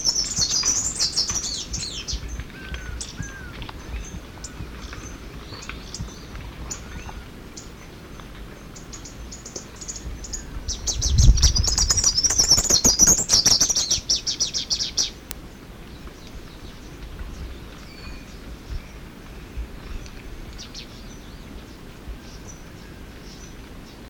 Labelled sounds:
Three-banded Warbler (Basileuterus trifasciatus)